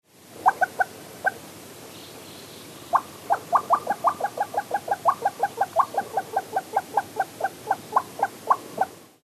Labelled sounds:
Moustached Turca (Pteroptochos megapodius)
- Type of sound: call, song, song-call
- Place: Estero el Arrayan-A, Chile
- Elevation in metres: 1180
- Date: 2007-09-01